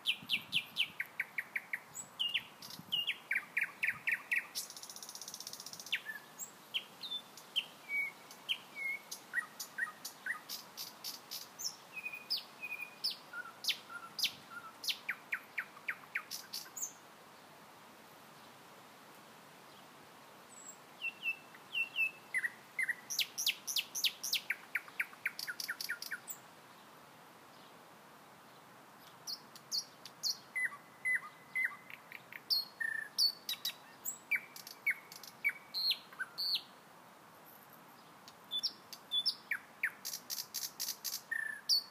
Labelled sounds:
Thrush Nightingale (Luscinia luscinia)
- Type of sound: song